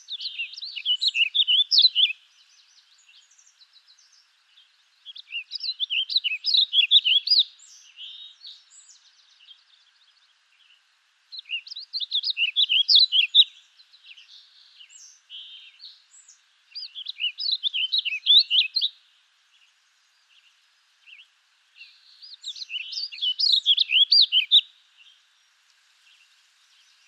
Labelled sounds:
Warbling Vireo (Vireo gilvus)
- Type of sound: song